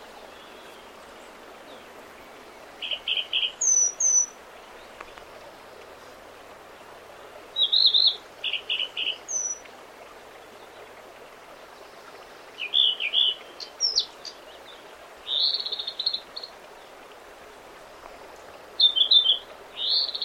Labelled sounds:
Firethroat (Calliope pectardens)
- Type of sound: song